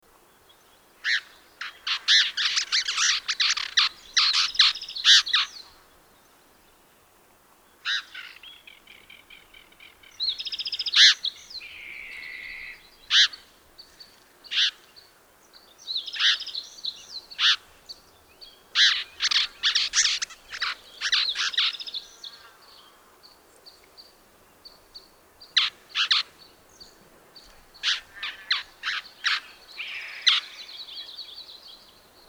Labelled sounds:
White-throated Flycatcher (Empidonax albigularis)
- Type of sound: call
- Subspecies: timidus
- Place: Parque Natural Tecuan, Durango, Mexico
- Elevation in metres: 2500
- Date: 2015-06-04 10:30
- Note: agitated calls from the same pair as in XC264173